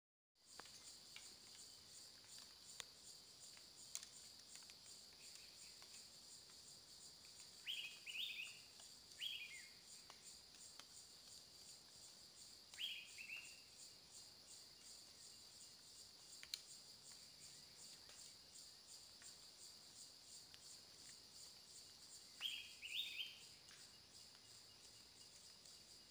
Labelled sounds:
Araripe Manakin (Antilophia bokermanni)
- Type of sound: song
- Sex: male
- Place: Levada Bebida Nova, Crato, Ceará, Brazil
- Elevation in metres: 750
- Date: 2018-11-19 13:30